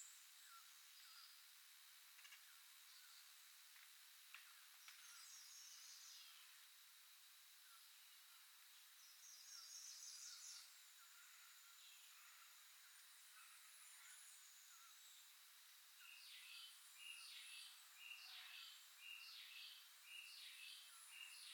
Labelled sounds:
Orange-breasted Fruiteater (Pipreola jucunda)
- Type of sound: call